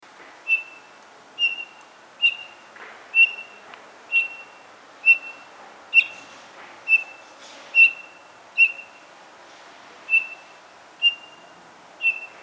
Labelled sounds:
Townsend's Solitaire (Myadestes townsendi)
- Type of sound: call
- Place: Lafayette, Boulder County, Colorado, United States
- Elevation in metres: 1600
- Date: 2018-11-30 13:32